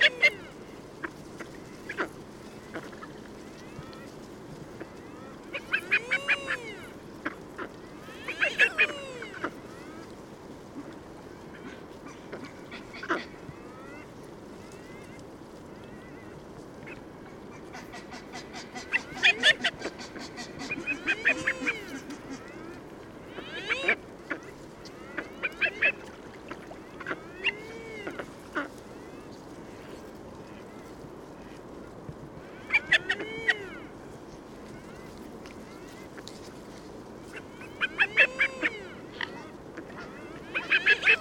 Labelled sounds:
Common Pochard (Aythya ferina)